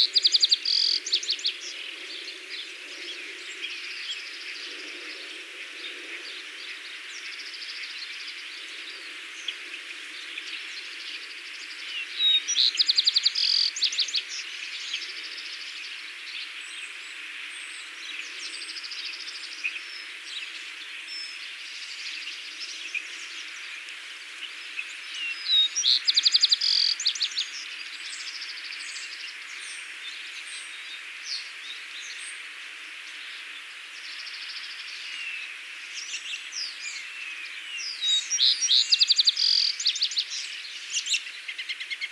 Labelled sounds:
Vesper Sparrow (Pooecetes gramineus)
- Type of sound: song